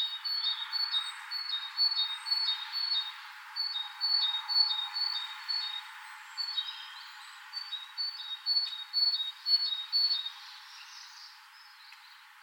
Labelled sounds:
Great Tit (Parus major)
- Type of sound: call